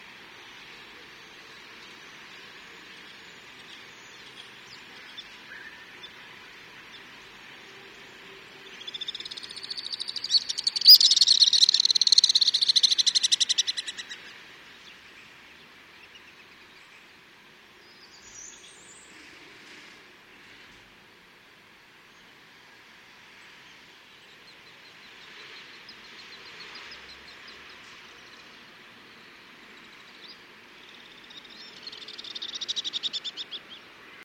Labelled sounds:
Alpine Swift (Tachymarptis melba)